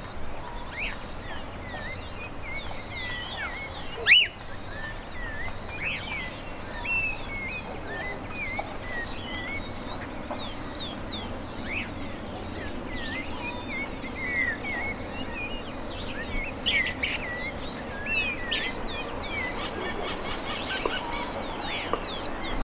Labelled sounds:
Lesser Elaenia (Elaenia chiriquensis)